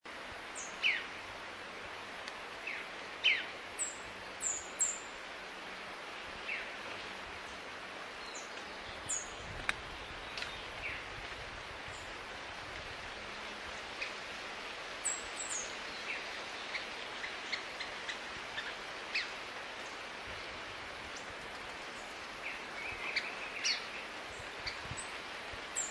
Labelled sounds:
Black-capped Piprites (Piprites pileata)
- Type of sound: call
- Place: Itatiaia NP, Tres Picos trail, RJ, Brazil
- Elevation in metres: 1500
- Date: 2007-03-07 09:45